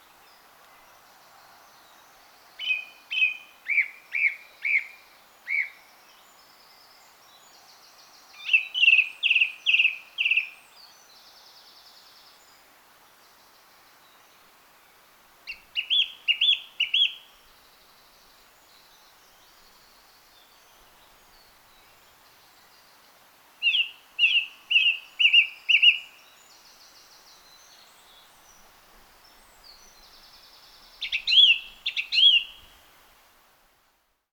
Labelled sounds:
Song Thrush (Turdus philomelos)
- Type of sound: song